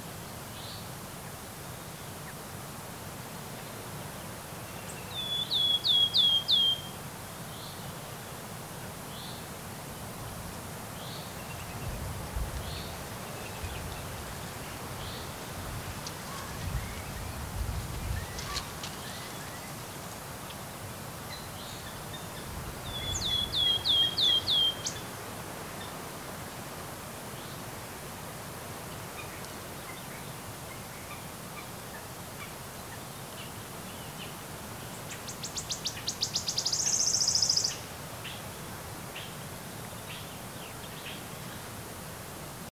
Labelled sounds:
Wood Warbler (Phylloscopus sibilatrix)
- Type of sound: song